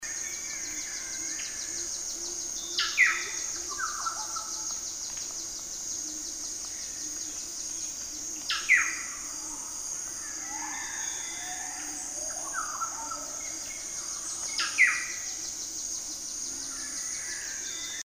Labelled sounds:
Black-sided Robin (Poecilodryas hypoleuca)
- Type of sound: song
- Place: Kiunga Boys Town Road, Papua New Guinea
- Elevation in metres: 170
- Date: 2009-07-14 08:00